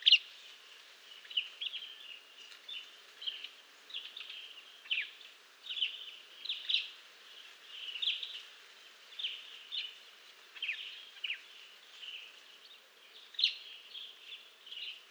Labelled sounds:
Grey Silky-flycatcher (Ptiliogonys cinereus)
- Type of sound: call